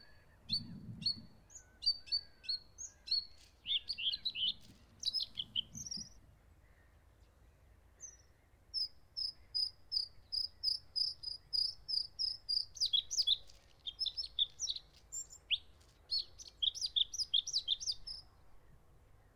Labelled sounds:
Bluethroat (Luscinia svecica)
- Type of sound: song